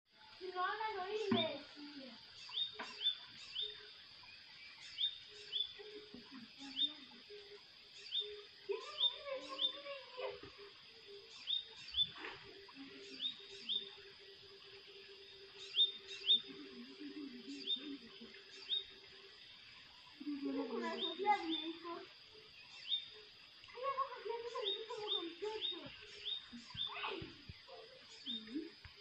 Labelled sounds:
Collared Sunbird (Hedydipna collaris)
- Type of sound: call
- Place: Mandegee farm, oloitoktok, Kenya
- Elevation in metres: 1500
- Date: 2021-03-20 10:17